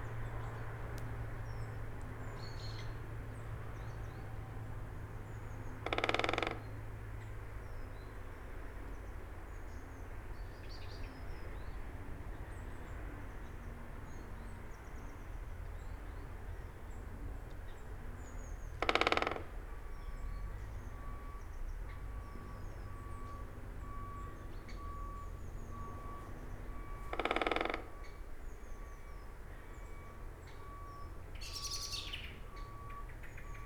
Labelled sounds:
Great Spotted Woodpecker (Dendrocopos major)
- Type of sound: drumming